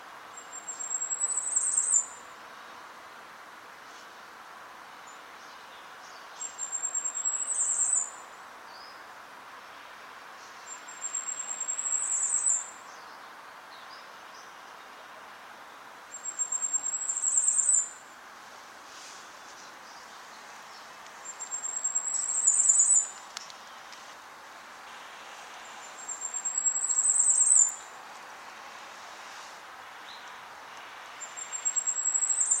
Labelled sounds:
Common Firecrest (Regulus ignicapilla)
- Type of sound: call, song
- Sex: male
- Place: Calçada de Monte Castro, São Vicente, Braga, Portugal
- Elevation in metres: 180
- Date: 2024-01-31 11:37